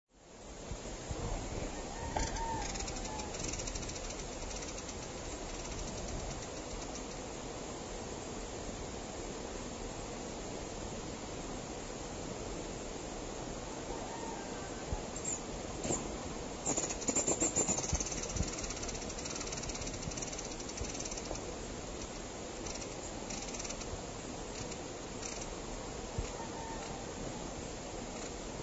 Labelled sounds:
Amethyst-throated Mountaingem (Lampornis amethystinus)
- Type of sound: flight call
- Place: am Honduras La Tigra National Park
- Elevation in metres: 1550